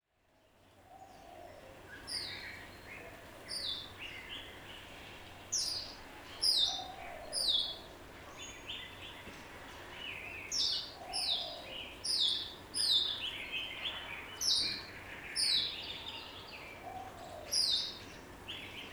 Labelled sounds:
Chestnut-flanked White-eye (Zosterops erythropleurus)
- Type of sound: call
- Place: Tianlin Community, Shanghai, China
- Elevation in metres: 10
- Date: 2023-03-16 11:47
- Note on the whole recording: unattended recording, urban habitat same individual(s) as in XC787749